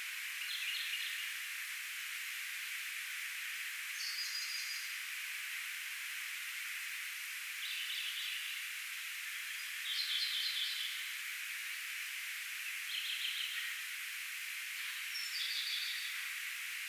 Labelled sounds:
Siberian Blue Robin (Larvivora cyane)
- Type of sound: song